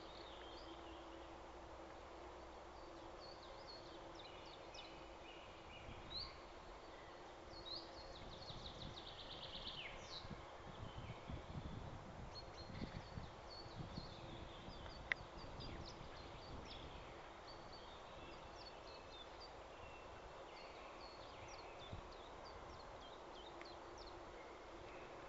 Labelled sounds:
Common Chiffchaff (Phylloscopus collybita)
- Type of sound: call